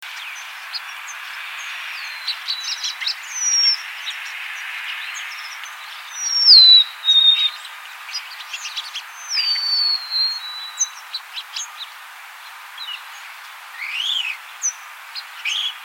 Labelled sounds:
Golden-crowned Sparrow (Zonotrichia atricapilla)
- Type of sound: song
- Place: Willamette Bluff, North Portland, Multnomah County, Oregon, United States
- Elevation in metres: 50
- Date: 2018-12-14 11:53